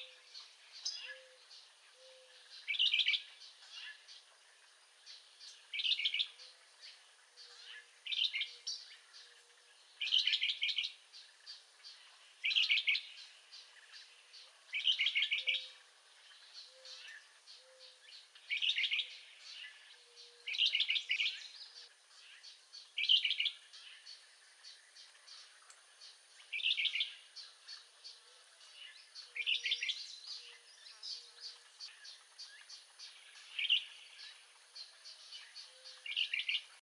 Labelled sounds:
Crissal Thrasher (Toxostoma crissale)
- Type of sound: call